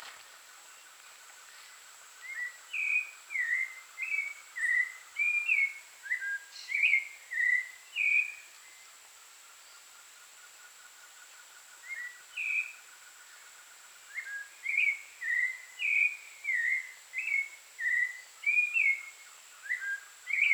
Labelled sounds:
Hauxwell's Thrush (Turdus hauxwelli)
- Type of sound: song
- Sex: male
- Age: adult
- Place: Nueva Esperanza, Federico Roman, Pando Department, Bolivia
- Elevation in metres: 160
- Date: 2023-09-22 10:53